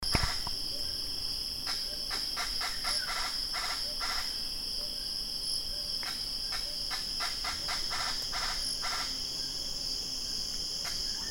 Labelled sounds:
Mount Kupe Bushshrike (Chlorophoneus kupeensis)
- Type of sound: song
- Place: Mount Kupe, Max's Trail, Nyasoso, Cameroon
- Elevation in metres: 1260
- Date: 2014-02-28 12:00